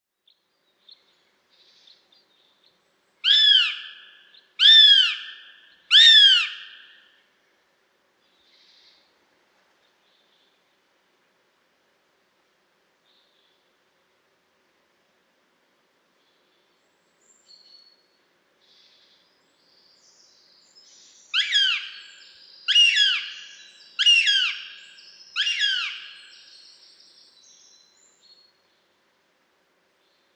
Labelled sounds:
Northern Goshawk (Accipiter gentilis)
- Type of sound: begging call
- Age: juvenile
- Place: Kåddis, Umeå, Västerbottens län, Sweden
- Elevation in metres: 60
- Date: 2023-07-22 07:00